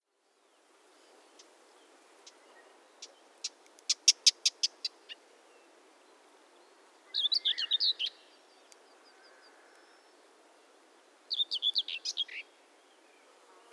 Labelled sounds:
Common Whitethroat (Curruca communis)
- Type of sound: call, song
- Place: Tychy, Mikołów County, śląskie, Poland
- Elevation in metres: 300
- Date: 2020-05-10 13:16